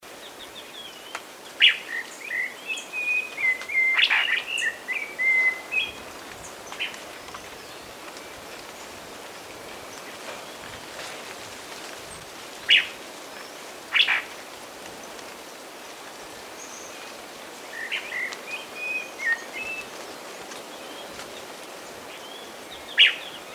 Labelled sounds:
Olivaceous Elaenia (Elaenia mesoleuca)
- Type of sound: call, song
- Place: Itatiaia National Park. Agulhas Negras road, Brazil
- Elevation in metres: 2100
- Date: 1997-11-06 11:56
- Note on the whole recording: several birds calling from scattered thickets in open area